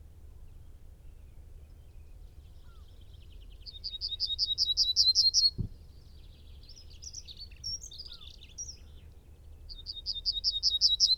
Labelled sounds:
Yellowhammer (Emberiza citrinella)
- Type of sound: song